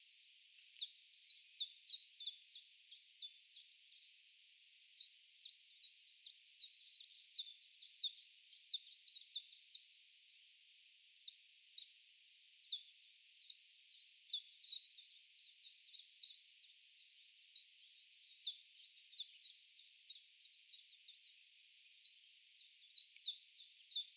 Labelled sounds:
Common Chiffchaff (Phylloscopus collybita)
- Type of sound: call, song
- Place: Buros, Pyrénées-Atlantiques, Nouvelle-Aquitaine, France
- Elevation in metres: 200
- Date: 2016-04-02 10:00